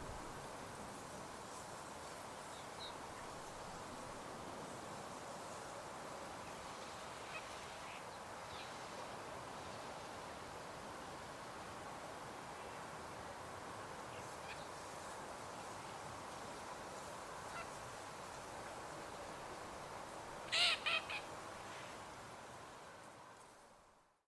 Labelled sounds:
Eurasian Teal (Anas crecca)
- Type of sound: call